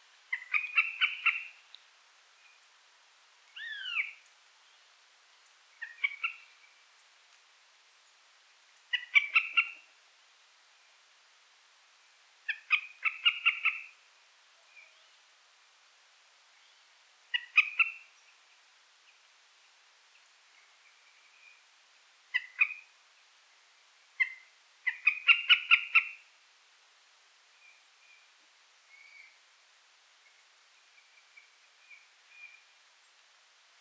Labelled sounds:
Northern Goshawk (Accipiter gentilis)
- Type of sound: call